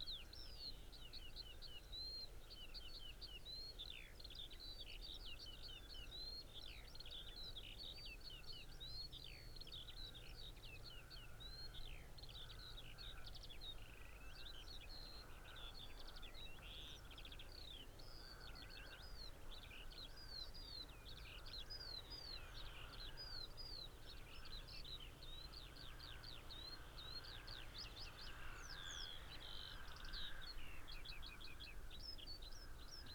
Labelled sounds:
Eurasian Skylark (Alauda arvensis)
- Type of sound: song